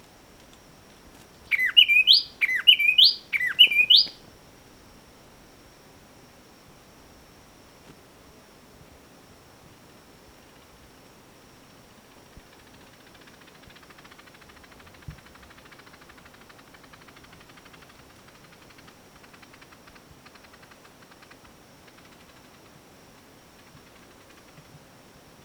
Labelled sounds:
Bar-winged Wood Wren (Henicorhina leucoptera)
- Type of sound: call, song
- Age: adult
- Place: Garcia Trail, Abra Patricia, Peru
- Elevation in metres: 1900
- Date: 2022-11-15 14:00